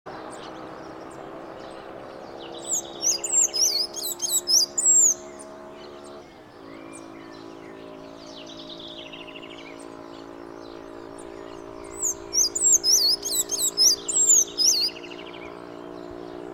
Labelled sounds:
Sayaca Tanager (Thraupis sayaca)
- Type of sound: song
- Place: Foz do Iguaçu, Foz do Iguaçu, Paraná, Brazil
- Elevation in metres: 180
- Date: 2020-10-05 06:30